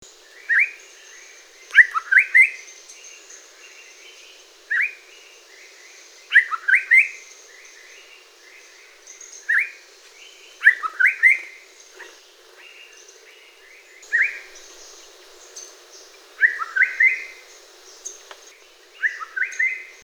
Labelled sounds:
Yellow-browed Bulbul (Acritillas indica)
- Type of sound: call
- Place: Netravali WLS, South Goa, Goa, India
- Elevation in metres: 200
- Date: 2009-05-08 07:15